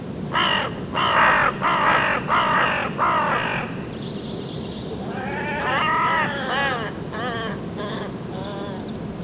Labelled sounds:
Carrion Crow (Corvus corone)
- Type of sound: call
- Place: Baikal Ringing Station, Tankhoy, Irkutsk, Russian Federation
- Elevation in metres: 440
- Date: 2018-06-09 08:04